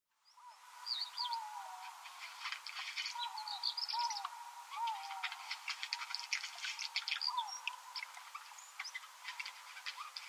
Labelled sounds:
Black Redstart (Phoenicurus ochruros)
- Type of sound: subsong
- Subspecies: gibraltariensis
- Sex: male
- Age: adult
- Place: Bad Tölz-Wolfratshausen (near Jachenau), Oberbayern, Bayern, Germany
- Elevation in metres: 850
- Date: 2020-02-19 11:00
- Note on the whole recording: relative distance 1 meter